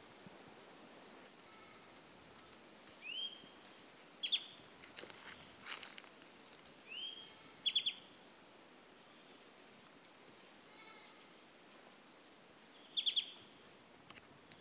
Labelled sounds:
Thick-billed Euphonia (Euphonia laniirostris)